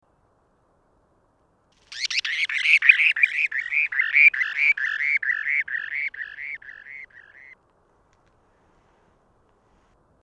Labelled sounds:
Rock Sandpiper (Calidris ptilocnemis)
- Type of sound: song
- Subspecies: tschuktschorum
- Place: Mile 34 Ridge, Teller Highway, Nome Census Area, Alaska, United States
- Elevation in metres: 190
- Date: 2013-06-03 00:10
- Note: natural vocalization; song during a short flight display from the same bird as in XC139478. During the flight display the bird flew a short distance not far off the ground